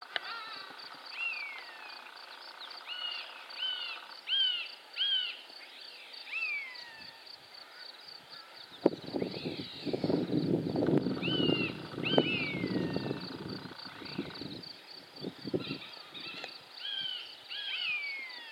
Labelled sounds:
Forest Buzzard (Buteo trizonatus)
- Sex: female, male
- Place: Kareedouw, Western District, Eastern Cape, South Africa
- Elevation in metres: 220
- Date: 2018-01-18 08:00